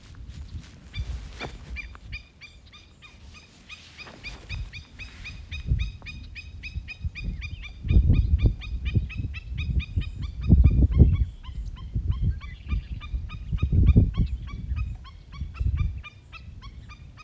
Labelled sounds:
Black-necked Stilt (Himantopus mexicanus)
- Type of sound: call
- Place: Deal Island WMA--Game Reserve Rd., United States
- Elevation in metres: 0
- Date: 2023-06-10 16:29